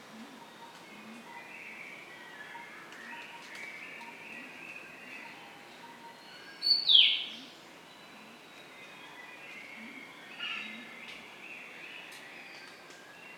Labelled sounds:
Buff-breasted Babbler (Pellorneum tickelli)
- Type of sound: song